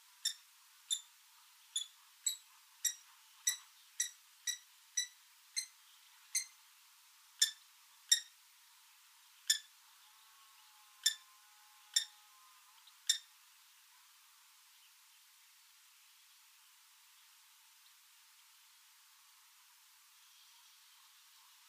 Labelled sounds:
Common Kestrel (Falco tinnunculus)